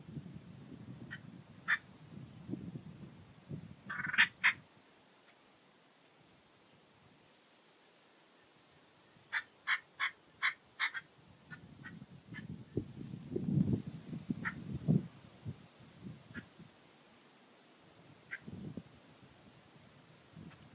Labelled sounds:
Terrestrial Brownbul (Phyllastrephus terrestris)
- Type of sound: call
- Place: Leroo La Tau Camp, Tutume, Central District, Botswana
- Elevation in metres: 900
- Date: 2017-04-16 08:25
- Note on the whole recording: Recorded with iPhone 5S, amplified and filtered with Audacity. Group of 3 or 4 birds in undergrowth near river-bank